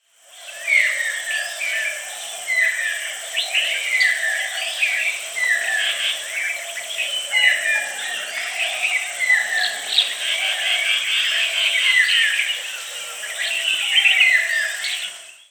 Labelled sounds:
Stork-billed Kingfisher (Pelargopsis capensis)
- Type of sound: song
- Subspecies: capensis
- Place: Chitwan (near Ratnanagar), Narayani, Central Region, Nepal
- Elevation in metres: 190
- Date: 2012-03-29 16:00